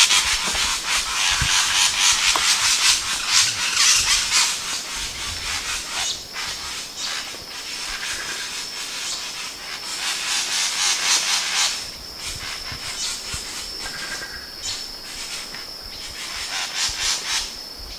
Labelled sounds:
Red-throated Ant Tanager (Habia fuscicauda)
- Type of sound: call